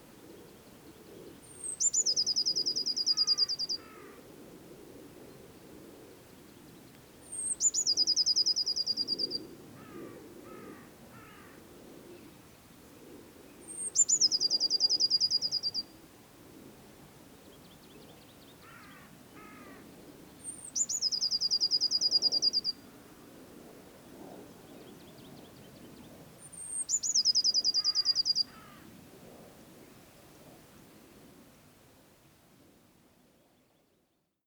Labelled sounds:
Eurasian Blue Tit (Cyanistes caeruleus)
- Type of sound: song